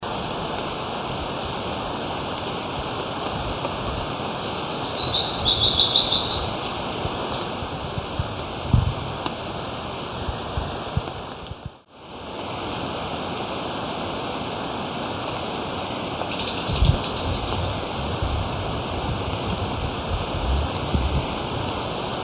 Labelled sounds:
Grey-throated Leaftosser (Sclerurus albigularis)
- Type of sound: alarm call
- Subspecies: zamorae
- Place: Morona-Santiago: w-slope Cord. de Cutucú, Ecuador
- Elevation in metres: 1280
- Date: 2002-08-22 17:30